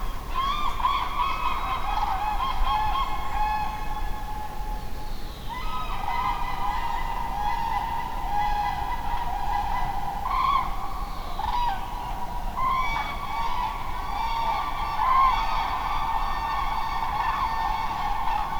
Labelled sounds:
Common Crane (Grus grus)
- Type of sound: call
- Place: Görlitz (near Rietschen), Dresden, Sachsen, Germany
- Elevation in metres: 150
- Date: 2017-08-03 05:30
- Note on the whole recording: a group, take off in the morning